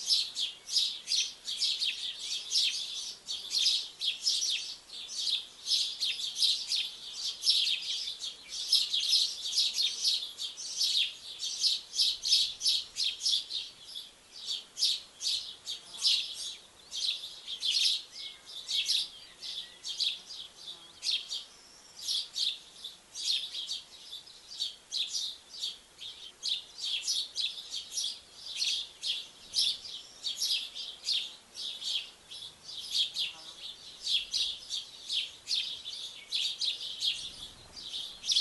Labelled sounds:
House Sparrow (Passer domesticus)